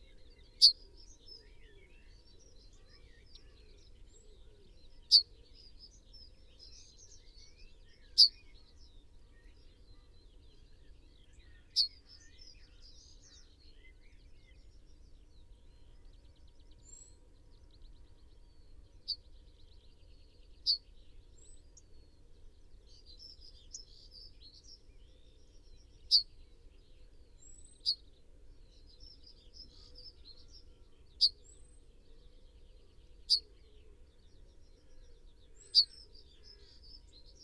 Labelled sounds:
Yellowhammer (Emberiza citrinella)
- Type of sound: call